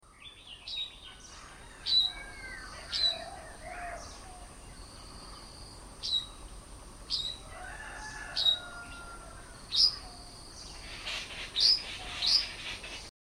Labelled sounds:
Grey-headed Bulbul (Brachypodius priocephalus)
- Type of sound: call
- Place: Manipal, India
- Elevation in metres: 117
- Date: 2011-11-30 08:00